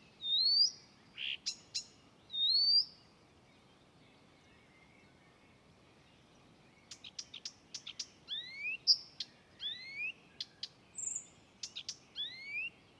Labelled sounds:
Blyth's Reed Warbler (Acrocephalus dumetorum)
- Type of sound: song